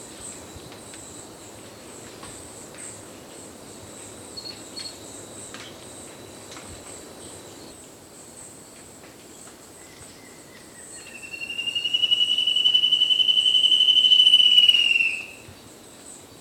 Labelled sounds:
Spot-backed Antshrike (Hypoedaleus guttatus)